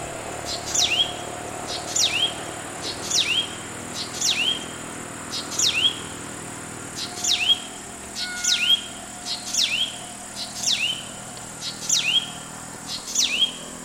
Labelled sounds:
White-naped Monarch (Carterornis pileatus)
- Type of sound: call
- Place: Weda, Central Halmahera, North Maluku, Indonesia
- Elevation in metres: 200
- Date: 2013-09-16 16:30